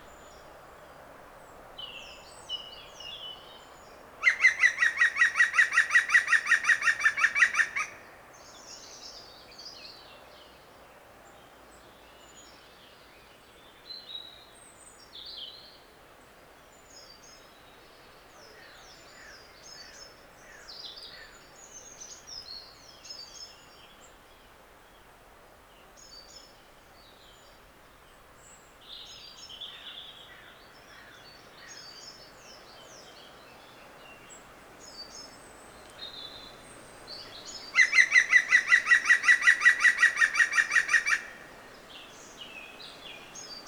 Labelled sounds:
European Green Woodpecker (Picus viridis)
- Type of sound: song